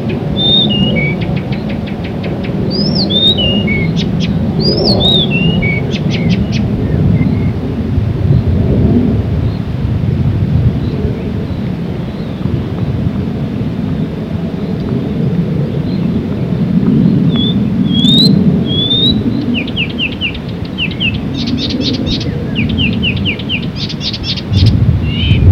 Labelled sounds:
Blyth's Reed Warbler (Acrocephalus dumetorum)
- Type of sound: song